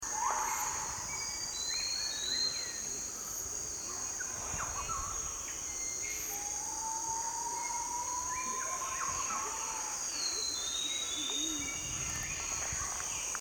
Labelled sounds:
Rufous-backed Fantail (Rhipidura rufidorsa)
- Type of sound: song
- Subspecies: rufidorsa
- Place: Boys Town Road, Kiunga, Western Province, Papua New Guinea
- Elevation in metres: 60
- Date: 1996-08-04 06:30
- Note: Reference: NG1: 1:00:30-